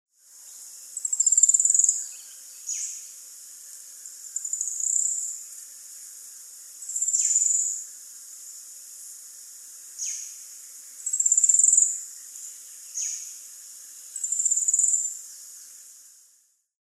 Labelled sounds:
Red-throated Twinspot (Hypargos niveoguttatus)
- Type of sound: song
- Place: Kasanka National Park, Northern Province, Zambia
- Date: 2016-09-22 07:30